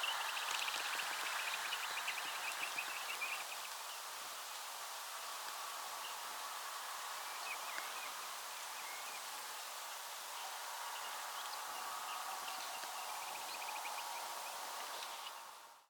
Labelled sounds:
Eurasian Dotterel (Charadrius morinellus)